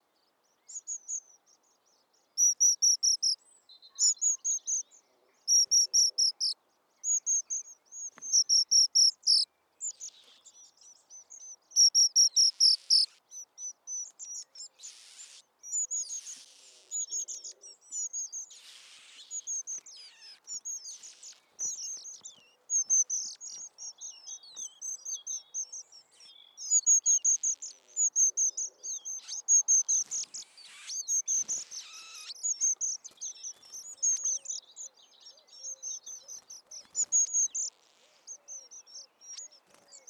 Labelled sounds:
Long-tailed Tit (Aegithalos caudatus)
- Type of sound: call, hatchling or nestling
- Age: nestling
- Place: Great Britain (near Hessay), York, England, United Kingdom
- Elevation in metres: 20
- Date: 2020-05-19 08:00
- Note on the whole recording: young leaving nest 18 days after hatching; unedited sequence; mic 5 cm from nest; 250Hz HPF